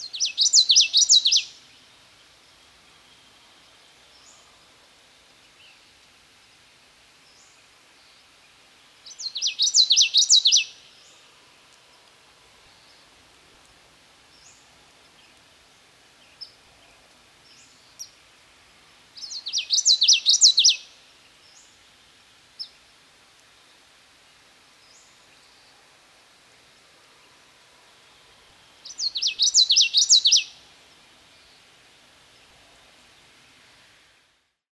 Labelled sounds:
Common Yellowthroat (Geothlypis trichas)
- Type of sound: song